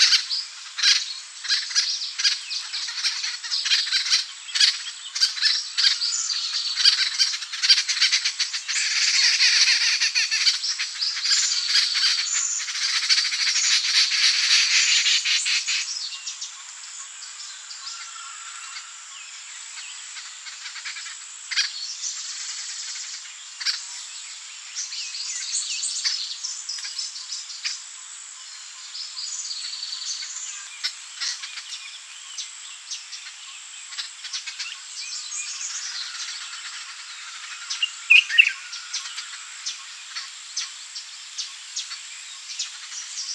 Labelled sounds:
Hinde's Babbler (Turdoides hindei)
- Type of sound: communal chatter
- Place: Wajee Nature Park, Kenya
- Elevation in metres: 1700
- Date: 2017-04-09 09:37
- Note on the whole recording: Family flock of about 6-8 birds, followed at a distance for about one hour as they moved through vegetation feeding and chattering